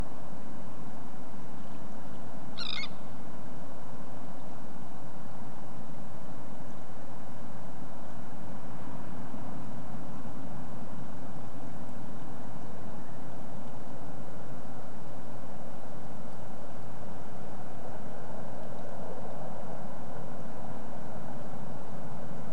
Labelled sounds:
Sandwich Tern (Thalasseus sandvicensis)
- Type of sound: nocturnal flight call
- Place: Derrynafinnia, County Cork, Ireland
- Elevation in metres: 0
- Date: 2021-07-04 00:00